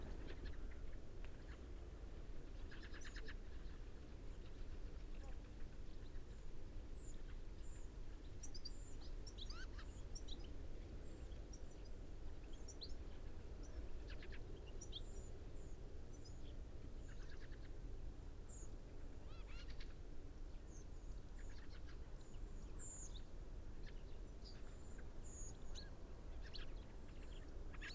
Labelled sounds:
Fieldfare (Turdus pilaris)
- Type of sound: call, flight call
- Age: adult
- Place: Ryedale District, (near West Lutton), North Yorkshire, England, United Kingdom
- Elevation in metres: 100
- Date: 2019-12-01 08:44
- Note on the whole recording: Fieldfare call ... parabolic ... not filtered ... background noise